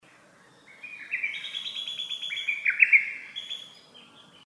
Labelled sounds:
Lesser Cuckoo (Cuculus poliocephalus)
- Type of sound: duet
- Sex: female, male
- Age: adult
- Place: zhejiang, China
- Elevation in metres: 50
- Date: 2023-06-05 16:00